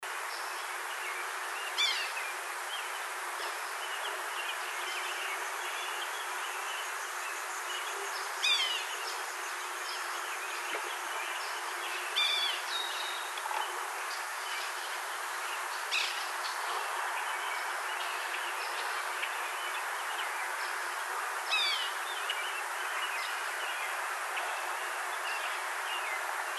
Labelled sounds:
Yellow-bellied Sapsucker (Sphyrapicus varius)
- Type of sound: call
- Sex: female
- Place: Elsen's Hill, DuPage County, Illinois, United States
- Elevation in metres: 240
- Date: 2016-04-10 18:20